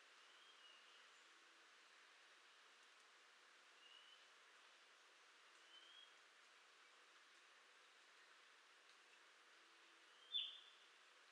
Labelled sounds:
Guatemalan Tyrannulet (Zimmerius vilissimus)
- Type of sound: call